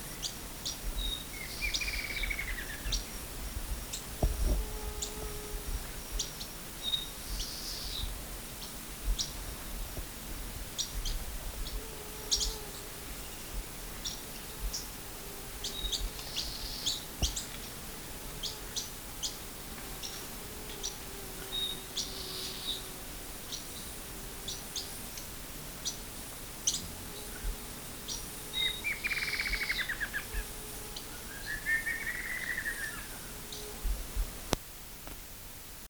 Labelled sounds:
Bahia Tyrannulet (Phylloscartes beckeri)
- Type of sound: call